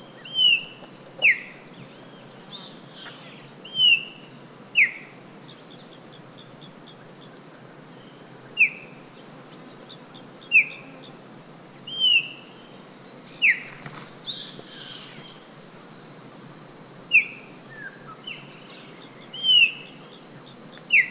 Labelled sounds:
Chopi Blackbird (Gnorimopsar chopi)
- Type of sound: call